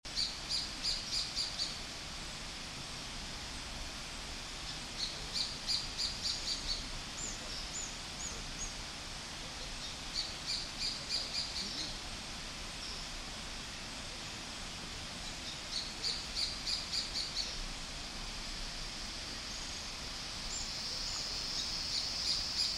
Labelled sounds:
Uniform Treehunter (Thripadectes ignobilis)
- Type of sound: song
- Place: Montezuma Peak Road, Pueblo Rico, Risaralda, W Andes - Tatama National Park, Colombia
- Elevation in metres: 1600
- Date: 2016-04-11 05:30
- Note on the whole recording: Natural song, but lot of background river noise